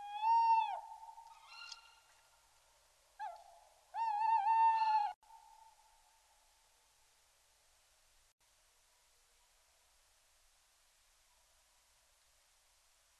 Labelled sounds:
Tawny Owl (Strix aluco)